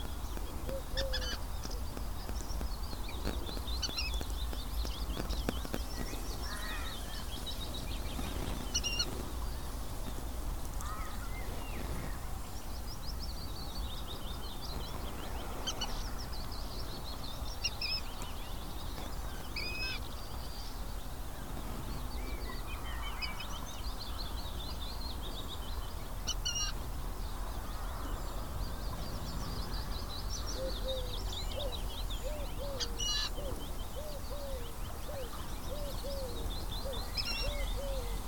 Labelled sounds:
Water Rail (Rallus aquaticus)
- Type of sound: call
- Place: Loch Flemington, Highland Council, Scotland, United Kingdom
- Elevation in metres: 40
- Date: 2020-06-03 13:30
- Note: A different type of call, possibly a juvenile? From the reeds c.10m away